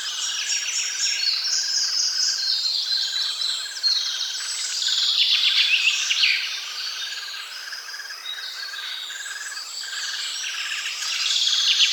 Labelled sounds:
Great Spotted Woodpecker (Dendrocopos major)
- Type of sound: begging call